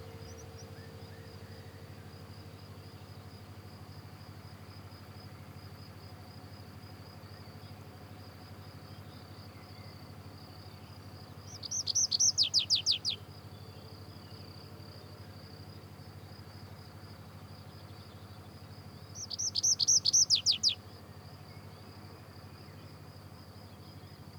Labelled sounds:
Tree Pipit (Anthus trivialis)
- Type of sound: song